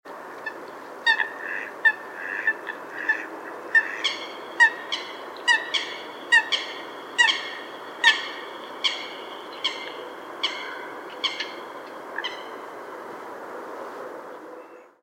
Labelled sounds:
Eurasian Coot (Fulica atra)
- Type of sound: call
- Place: Geel, Antwerpen, Vlaanderen, Belgium
- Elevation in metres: 20
- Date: 2021-02-05 20:10